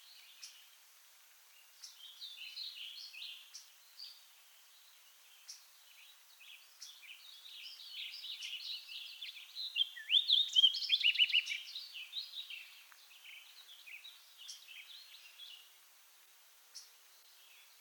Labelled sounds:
Thick-billed Fox Sparrow (Passerella megarhyncha)
- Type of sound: song